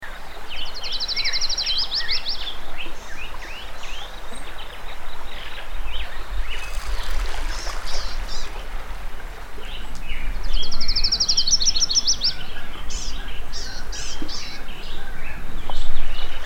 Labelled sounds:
Lucy's Warbler (Leiothlypis luciae)
- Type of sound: song
- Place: Yellowjacket Canyon, Montezuma County, Colorado, United States
- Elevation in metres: 1500
- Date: 2014-05-31 08:00
- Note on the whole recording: Bird singing in riparian corridor with cottonwoods. Habitat is arid pinyon/juniper woodland. Signal amplified a few dB